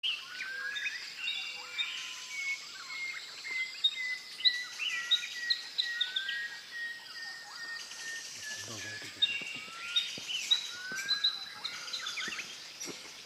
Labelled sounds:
Olive Sunbird (Cyanomitra olivacea)
- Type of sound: call, song
- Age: adult
- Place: Serra Uige, Angola
- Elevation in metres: 850
- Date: 2019-09-27 07:30
- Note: I am interested in the accelerating, decreasing twittering, plus which oriole is it? Black-winged or western oriole? unaltered recording in heavily logged primary rainforest